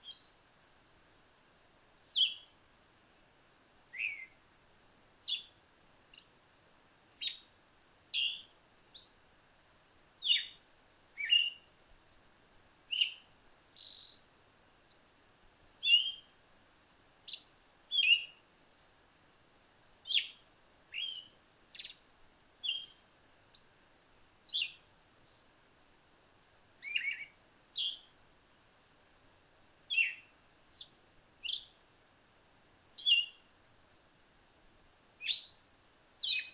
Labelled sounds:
Scaly Thrush (Zoothera dauma)
- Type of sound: song